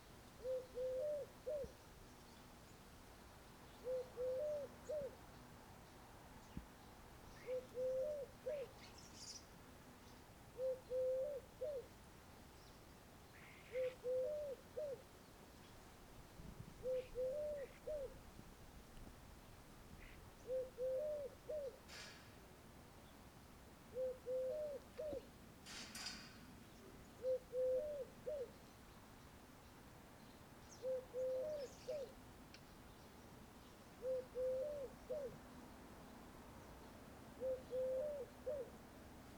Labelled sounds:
Eurasian Collared Dove (Streptopelia decaocto)
- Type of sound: song
- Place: Gmina Krzemieniewo (near Bojanice), leszczyński, Wielkopolskie, Poland
- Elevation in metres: 100
- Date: 2020-08-29 13:15
- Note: Small orchard in the village. Recorder Zoom H1N. No edit